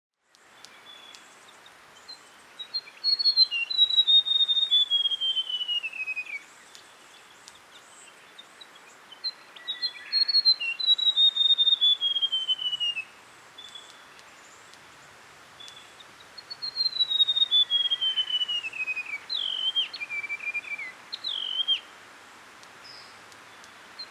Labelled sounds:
White-throated Gerygone (Gerygone olivacea)
- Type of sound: song
- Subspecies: olivacea
- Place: Goldie Bushland Reserve, Macedon Ranges Shire, Victoria, Australia
- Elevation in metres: 480
- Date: 2020-11-15 11:30